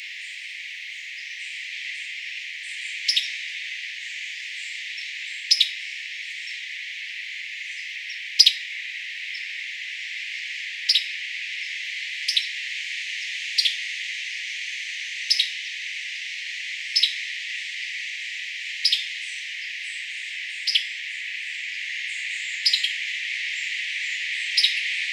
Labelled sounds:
Summer Tanager (Piranga rubra)
- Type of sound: call
- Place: San Diego, San Diego County, California, United States
- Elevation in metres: 60
- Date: 2023-11-23 08:30
- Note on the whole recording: Recorded on San Diego Zoo grounds right next to the freeway with excessive noise/rumble from cars. Despite the bird being in close range, I had to use a 1750hz high pass filter in post processing to make the recording listenable. This was my third attempt at recording this bird. The first two times it went silent or flew away. Today I hid the recorder/mic underneath its favorite pine tree and let it record for hours. When I collected the recorder, I was pleased to see that I had captured its calls upon reviewing the spectrograms in Adobe Audition